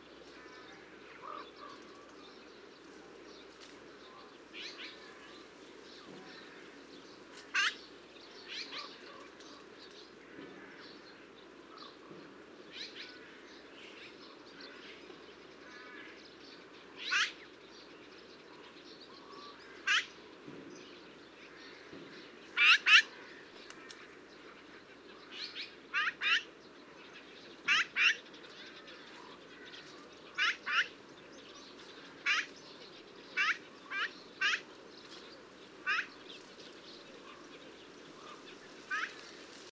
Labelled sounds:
Azure-winged Magpie (Cyanopica cyanus)
- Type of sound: call